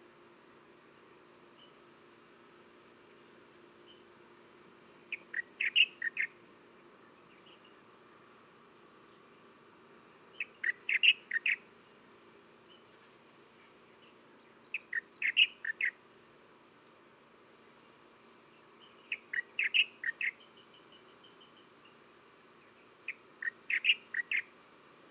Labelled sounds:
Light-vented Bulbul (Pycnonotus sinensis)
- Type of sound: song